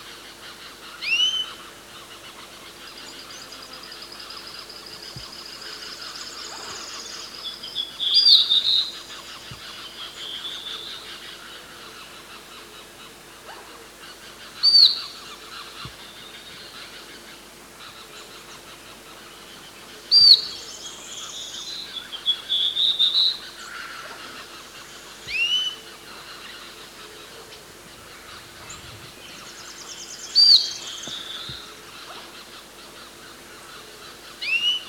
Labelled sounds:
Thick-billed Euphonia (Euphonia laniirostris)